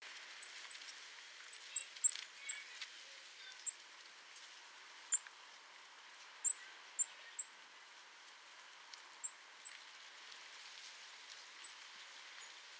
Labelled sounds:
Goldcrest (Regulus regulus)
- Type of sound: call, flight call
- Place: Armorique Natural Regional Park (near Ouessant), Finistère, Bretagne, France
- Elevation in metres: 30
- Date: 2018-10-29 09:00